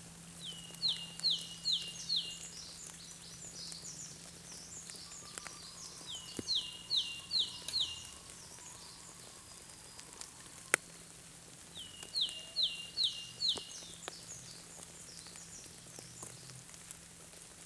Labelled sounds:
Willow Tit (Poecile montanus)